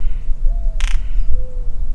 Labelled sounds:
Greater Roadrunner (Geococcyx californianus)
- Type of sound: Bill clatter
- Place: Finisterra, Pima County, Arizona, United States
- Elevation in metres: 950
- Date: 2023-06-06 07:00
- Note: Trimmed and normalized. Bird appeared to foraging in suburban habitat at the edge of a mixed thorn forest